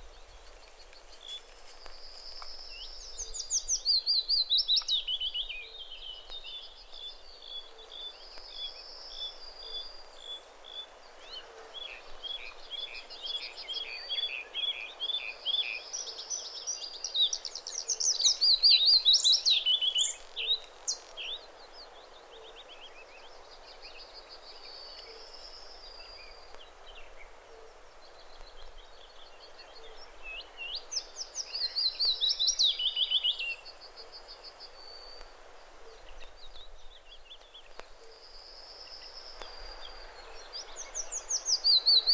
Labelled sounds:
Bluethroat (Luscinia svecica)
- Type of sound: song